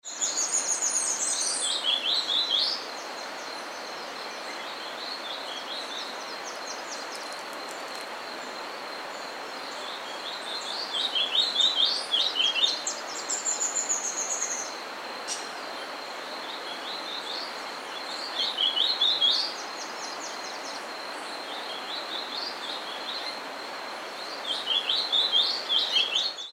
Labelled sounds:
Brown-capped Vireo (Vireo leucophrys)
- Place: DCS Campoalegre - Carretera entrada San Vicente, Santa Rosa de Cabal, Risaralda, Colombia
- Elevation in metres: 2600
- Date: 2023-07-16 06:00
- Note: Grabación sin filtro, el ave se encontraba en el sub-dosel pero sin posibilidad de verla